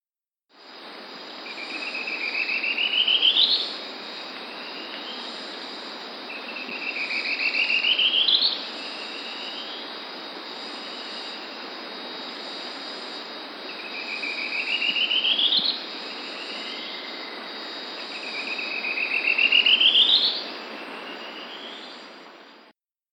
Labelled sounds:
Wedge-billed Woodcreeper (Glyphorynchus spirurus)
- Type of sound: song
- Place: BDFFP, Amazonas state, Brazil
- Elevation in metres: 110